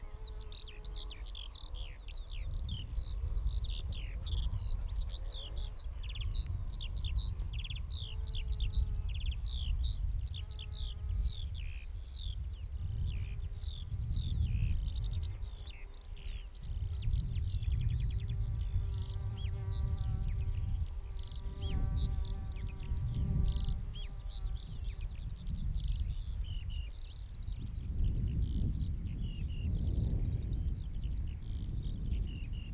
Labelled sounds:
Eurasian Skylark (Alauda arvensis)
- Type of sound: song
- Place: Gmina Góra (near Radosław), górowski, Dolnośląskie, Poland
- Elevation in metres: 80
- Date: 2020-04-12 18:30